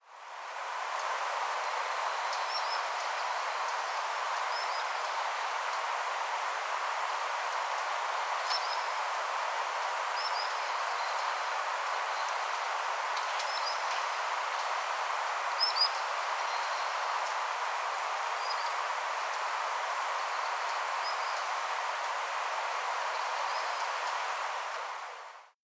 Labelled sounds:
Common Sandpiper (Actitis hypoleucos)
- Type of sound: nocturnal flight call
- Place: Stockholm, Stockholm Municipality, Stockholms län, Sweden
- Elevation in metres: 40
- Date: 2020-05-19 02:30